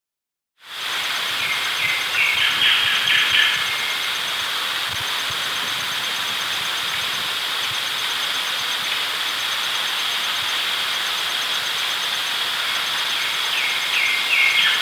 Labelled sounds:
Rusty Whistler (Pachycephala hyperythra)
- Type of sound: song
- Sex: male
- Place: Ok Menga, North Fly, Western Province, Papua New Guinea
- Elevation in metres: 380
- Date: 1993-10-13 08:30
- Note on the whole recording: Originally confirmed by Phil Gregory, this recording matches up well with some of Andrew Mack's MLNS recordings. Cuts 1&2 are natural, the rest are playback. The bird approached but never showed itself